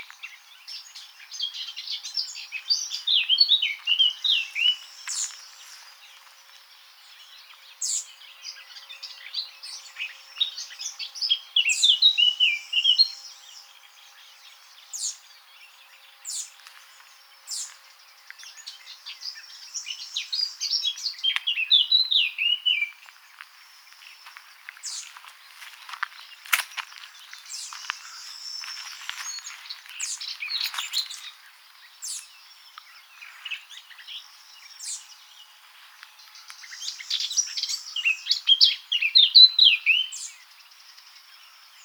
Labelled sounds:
Eurasian Wren (Troglodytes troglodytes)
- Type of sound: call
- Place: Ervedal, Avis, Portalegre, Portugal
- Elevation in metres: 200
- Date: 2022-05-17 07:30
- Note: The tzze call. Maybe a juvenile/immature calling. The bird seen was moving around and calling, by itself. Editing: High-pass filter, some amplification. Recorder: Olympus LS-12 Microphone: Recorder internal